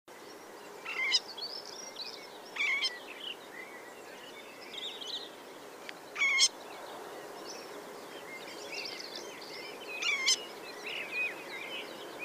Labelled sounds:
Great Grey Shrike (Lanius excubitor)
- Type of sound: song
- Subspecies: excubitor
- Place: Tafelbergheide, Huizen, Netherlands
- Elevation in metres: 25
- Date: 2010-04-05 8:00
- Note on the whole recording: same bird as XC46288